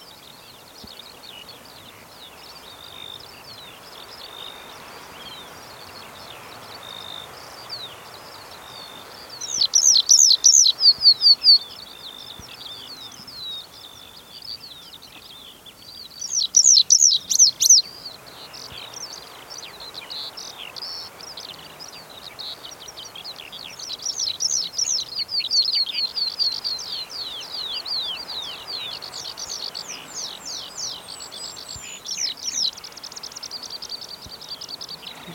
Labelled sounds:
Tree Pipit (Anthus trivialis)
- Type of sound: song